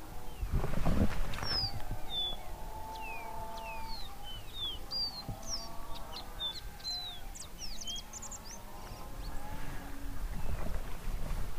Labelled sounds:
Tawny-bellied Seedeater (Sporophila hypoxantha)
- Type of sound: song